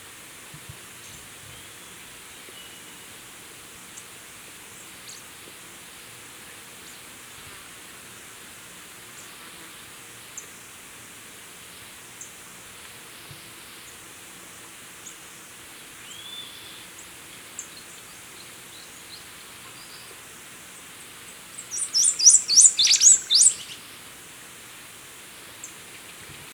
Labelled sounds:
Blue-and-yellow Tanager (Rauenia bonariensis)
- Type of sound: song